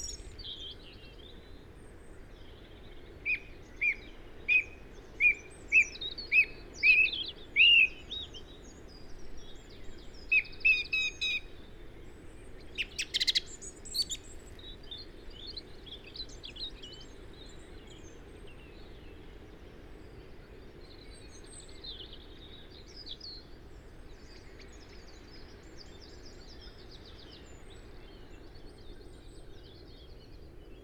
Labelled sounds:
Song Thrush (Turdus philomelos)
- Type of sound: song